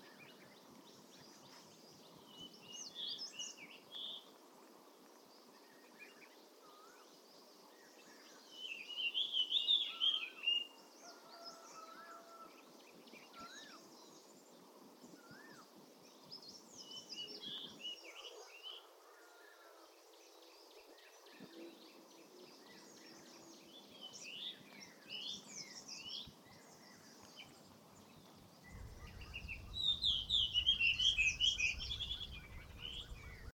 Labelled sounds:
Spiny Babbler (Turdoides nipalensis)
- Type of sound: song